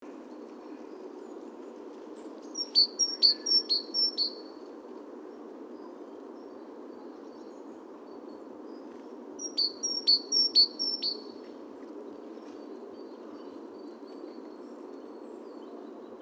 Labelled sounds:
Great Tit (Parus major)
- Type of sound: song
- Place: Paris, Paris, Île-de-France, France
- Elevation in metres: 50
- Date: 2011-01-30 09:30
- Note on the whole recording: 3em ind